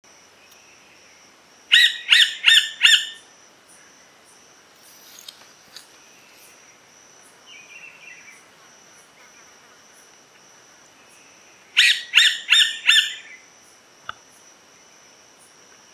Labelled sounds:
Ochre-backed Woodpecker (Celeus ochraceus)
- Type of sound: song
- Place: Nerópolis, Goiás-Fundação Paulo de Tarso, Brazil
- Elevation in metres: 850
- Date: 2018-04-26 9:13